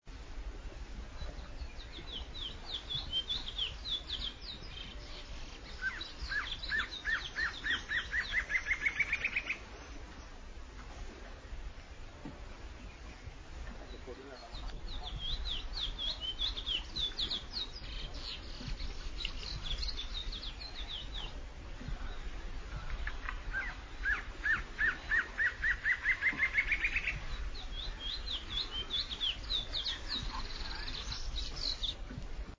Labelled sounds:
Black-crested Antshrike (Sakesphorus canadensis)
- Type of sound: song
- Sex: male
- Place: Manuel Renaud, Antonio Díaz, Delta Amacuro, Venezuela
- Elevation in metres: 10
- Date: 2007-05-21 10:00
- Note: Two songs from a male antshrike. Found in secondary forest